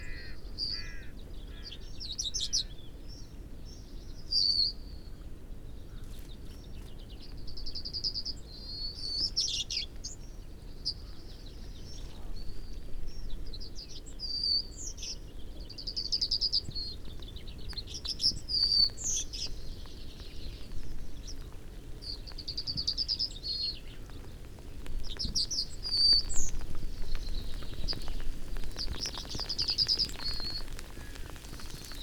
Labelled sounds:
Yellowhammer (Emberiza citrinella)
- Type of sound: song
- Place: Ryedale District (near West Heslerton), North Yorkshire, England, United Kingdom
- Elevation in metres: 150
- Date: 2018-02-21 07:47
- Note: Yellowhammer song ... not filtered ... parabolic ... background noise ... rain/sleet/snow on back of parabolic